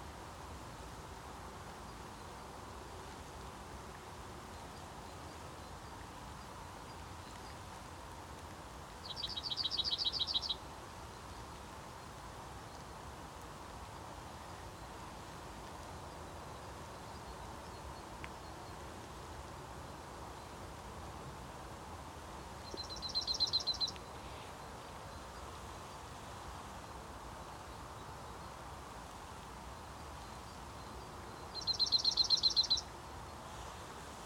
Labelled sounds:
Cirl Bunting (Emberiza cirlus)
- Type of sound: song